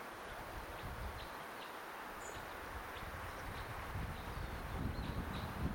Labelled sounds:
Red Crossbill (Loxia curvirostra)
- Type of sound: flight call
- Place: Hervester Bruch, Dorsten (Recklinghausen), Germany
- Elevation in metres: 30
- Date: 2022-10-02 07:45
- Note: four birds migrating west